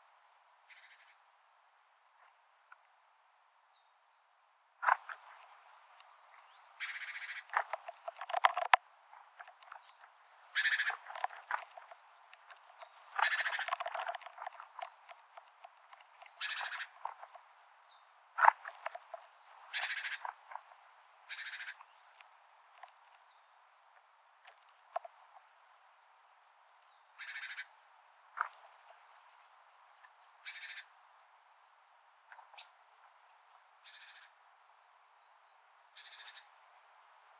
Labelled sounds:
Great Tit (Parus major)
- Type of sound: call